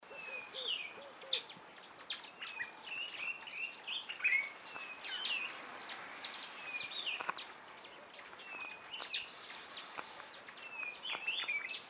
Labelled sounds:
Cape Robin-Chat (Cossypha caffra)
- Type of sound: song
- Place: Cypherwater stream, Brandfort, Free State, South Africa
- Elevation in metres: 1400
- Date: 2017-09-14 18:00